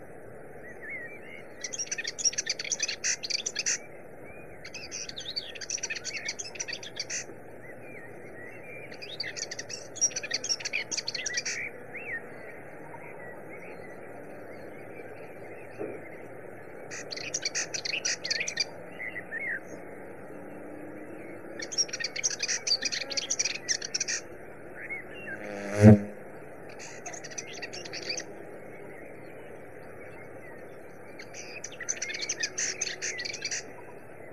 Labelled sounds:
Eastern Subalpine Warbler (Curruca cantillans)
- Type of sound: song